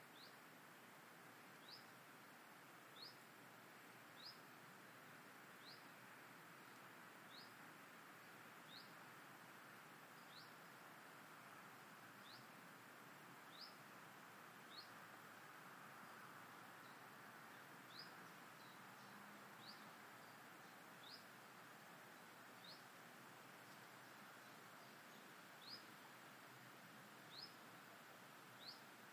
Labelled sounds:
Common Chiffchaff (Phylloscopus collybita)